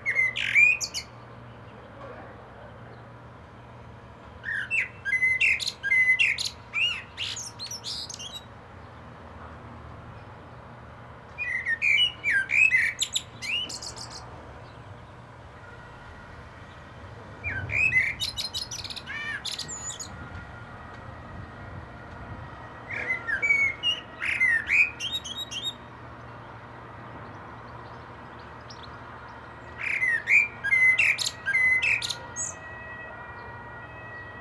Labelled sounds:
Common Blackbird (Turdus merula)
- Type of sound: song